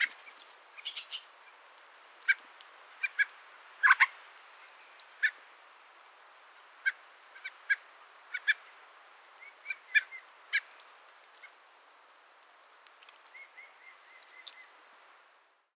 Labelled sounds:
Canada Jay (Perisoreus canadensis)
- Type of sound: call